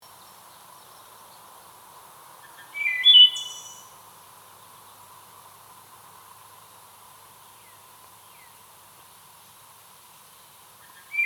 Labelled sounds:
Wood Thrush (Hylocichla mustelina)
- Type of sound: song
- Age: adult
- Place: Tama (near Burlington), Des Moines, Iowa, United States
- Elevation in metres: 220
- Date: 2020-07-24 18:00